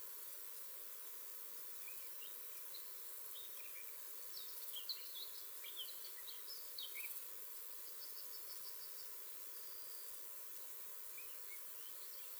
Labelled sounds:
Eurasian Blackcap (Sylvia atricapilla)
- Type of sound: song